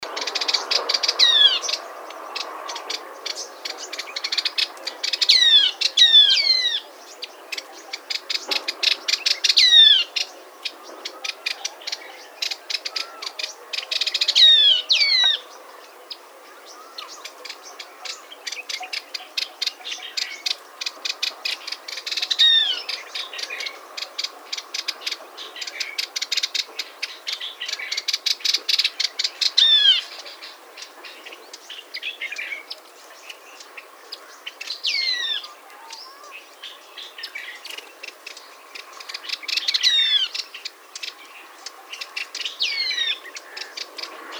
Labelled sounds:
Yellow-eyed Babbler (Chrysomma sinense)
- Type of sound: call
- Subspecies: hypoleucum
- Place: West of Chhari Lake, Kutch, Gujarat (1), India
- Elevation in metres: 10
- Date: 2014-01-21 08:07
- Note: Group of maybe four feeding in a hedgerow